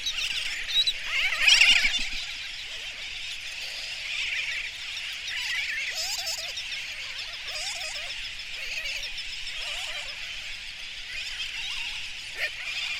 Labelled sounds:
Sooty Tern (Onychoprion fuscatus)
- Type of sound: call